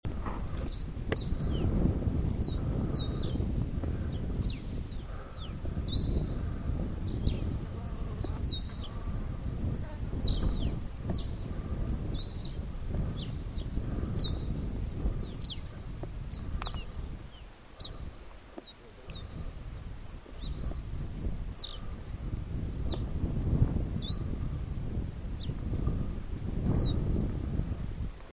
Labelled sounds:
Long-billed Pipit (Anthus similis)
- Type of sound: song
- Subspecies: sokotrae
- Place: Dixcem Plateau, Socotra, Yemen
- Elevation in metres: 240
- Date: 2014-01-02 13:30
- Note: Rocky plateau with scattered low thorny low scrub, I did not actually see this bird singing but it seems likely that this was the sunbird vocalising, it is not Cinnamon-b Bunting, Abyssinian White-eye or Socotra Sparrow. Ken Behrens suggests Long-billed Pipit, and checking my recordings of this species I think he is correct, thank you